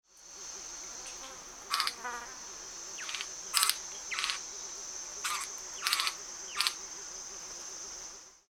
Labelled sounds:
Retz's Helmetshrike (Prionops retzii)
- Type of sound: call
- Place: Mutinondo Wilderness area, Northern Province, Zambia
- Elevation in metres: 1500
- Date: 2020-10-24